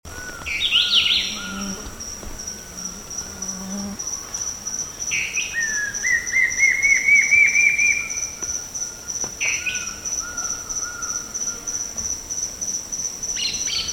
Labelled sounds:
Lawrence's Thrush (Turdus lawrencii)
- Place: PNN Chiribiquete, cunaré- Amú, Colombia
- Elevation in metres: 350
- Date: 2001-01-02